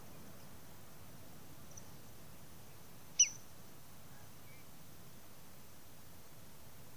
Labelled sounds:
Lesser Yellowlegs (Tringa flavipes)
- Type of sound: flight call
- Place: Coddstown, Wexford, County Wexford, Ireland
- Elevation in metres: 0
- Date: 2022-04-19 06:30